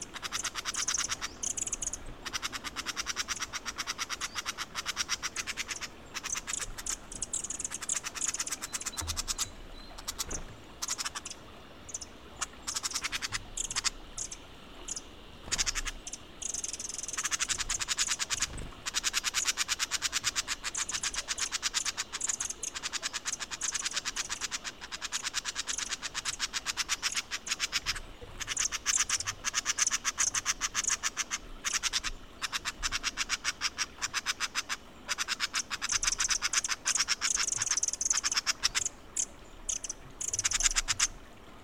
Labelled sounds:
Yellow-throated Scrubwren (Neosericornis citreogularis)